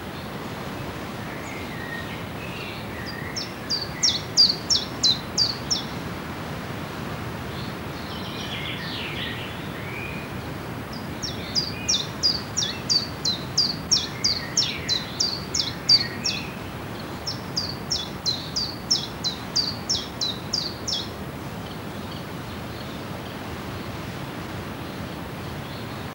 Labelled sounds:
Common Chiffchaff (Phylloscopus collybita)
- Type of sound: song